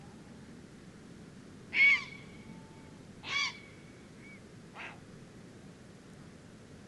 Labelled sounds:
Grey Heron (Ardea cinerea)
- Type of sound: nocturnal flight call
- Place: Ballyvoge, Cork, County Cork, Ireland
- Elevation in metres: 50
- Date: 2022-05-21 02:00